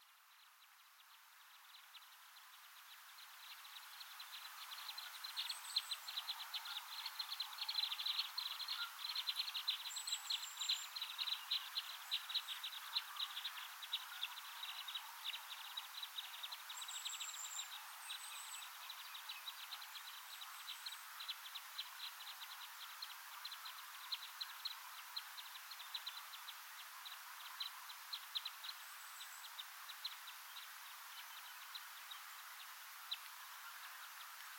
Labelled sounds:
Red Crossbill (Loxia curvirostra)
- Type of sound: call, flight call
- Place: Thursley Common NNR, United Kingdom
- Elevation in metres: 60
- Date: 2020-10-13 07:30